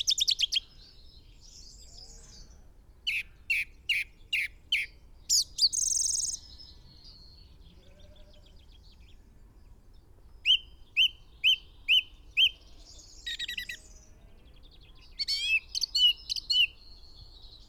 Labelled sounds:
Song Thrush (Turdus philomelos)
- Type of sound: song